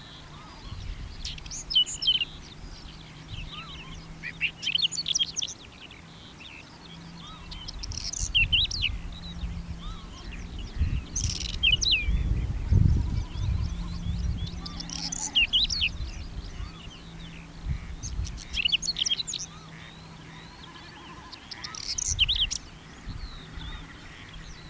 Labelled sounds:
Whinchat (Saxicola rubetra)
- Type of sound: song